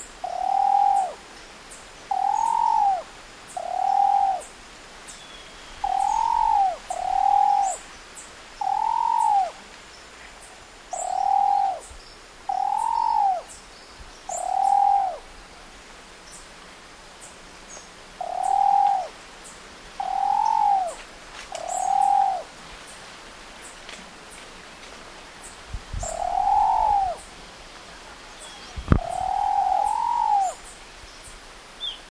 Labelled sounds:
Dusky Pigeon (Patagioenas goodsoni)
- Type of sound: call